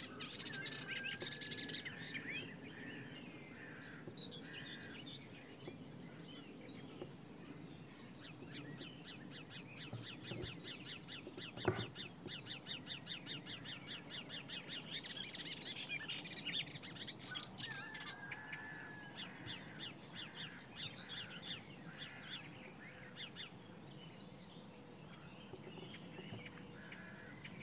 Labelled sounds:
Melodious Warbler (Hippolais polyglotta)
- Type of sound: song